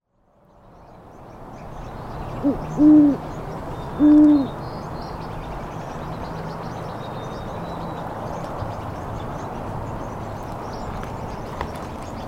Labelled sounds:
Great Horned Owl (Bubo virginianus)
- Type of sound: song
- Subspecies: pallescens
- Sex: male
- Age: adult
- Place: Hoffman Park, Tucson, Pima County, Arizona, United States
- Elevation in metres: 800
- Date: 2022-03-02 18:40
- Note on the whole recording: Male calling from a pine tree. Female nearby, sitting on a nest. This cut is the best segment of a longer recording